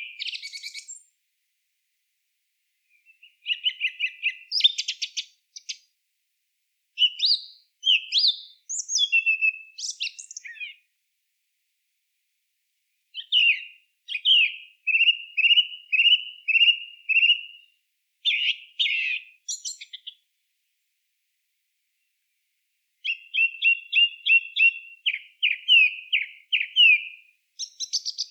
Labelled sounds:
Song Thrush (Turdus philomelos)
- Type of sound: song